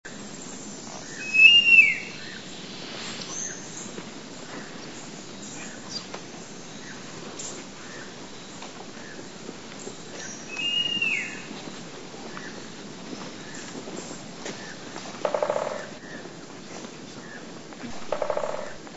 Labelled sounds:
Scaled Fruiteater (Ampelioides tschudii)
- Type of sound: song
- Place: La Delicia, near La Troncal, Canar, Ecuador
- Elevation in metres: 600
- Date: 1996-07-22